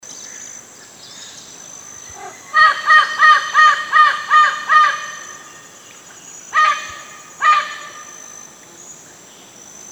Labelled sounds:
Festive Amazon (Amazona festiva)
- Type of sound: flight call
- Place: Rio Teuini, Serginal Tupy, Pauini, Amazonas, Brazil
- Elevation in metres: 100
- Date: 2013-05-11 07:30
- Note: No Rio Teuini (afluente da margem esquerda do Rio Purus), sul do Amazonas. Durante expedição de avaliação para ampliação da Floresta Nacional do Purus